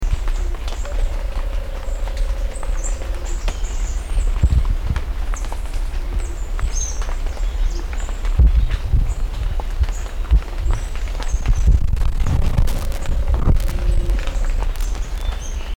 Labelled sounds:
Red-headed Barbet (Eubucco bourcierii)
- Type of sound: song
- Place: El Chaco, Ecuador
- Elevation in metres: 1500
- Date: 2005-03-24 16:00